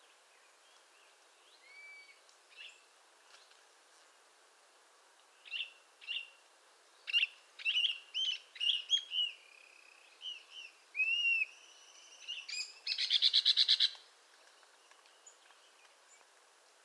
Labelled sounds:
Arizona Woodpecker (Leuconotopicus arizonae)
- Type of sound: call